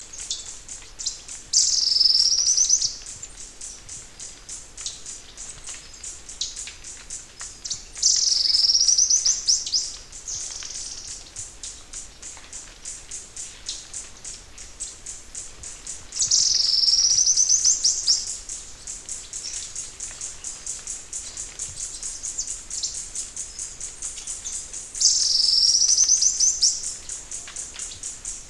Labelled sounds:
Marble-faced Bristle Tyrant (Pogonotriccus ophthalmicus)
- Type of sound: song
- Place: San Isidro lodge, Napo, Ecuador
- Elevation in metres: 1800
- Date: 2006-02-21 09:30